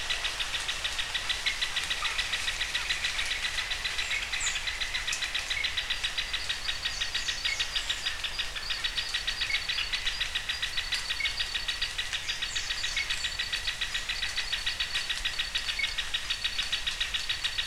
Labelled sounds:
Great Xenops (Megaxenops parnaguae)
- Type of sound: song